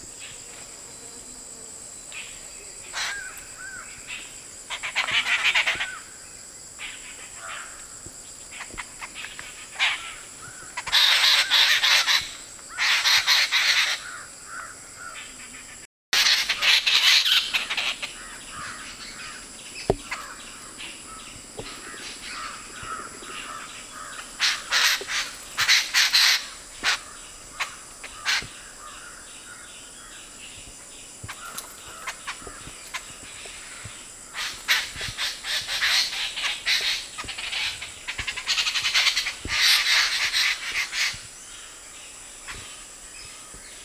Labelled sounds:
Jungle Babbler (Argya striata)
- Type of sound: call